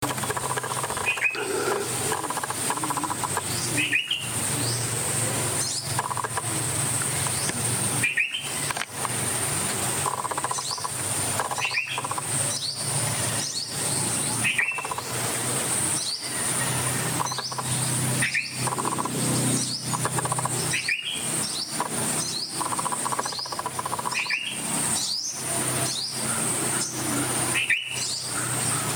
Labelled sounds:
Red-vented Bulbul (Pycnonotus cafer)
- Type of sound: call
- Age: adult
- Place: Zeya Thiri Township (near Yezin), Nay Pyi Taw (North), Naypyidaw Union Territory, Myanmar
- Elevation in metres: 140
- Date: 2019-12-02 09:30